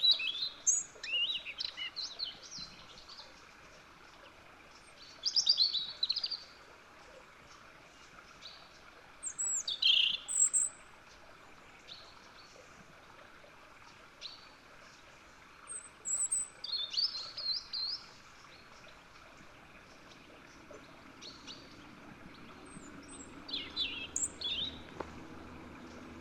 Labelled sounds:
European Robin (Erithacus rubecula)
- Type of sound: song